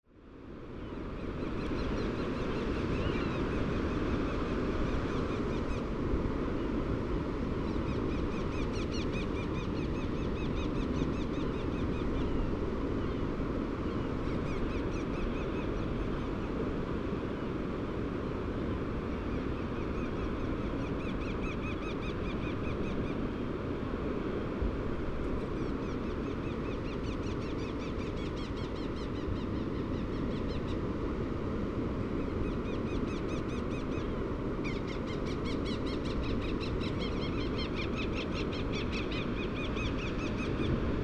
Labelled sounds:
Eleonora's Falcon (Falco eleonorae)
- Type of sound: call
- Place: Lampedusa, Sicily, Italy
- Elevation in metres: 20
- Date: 2015-10-11 18:30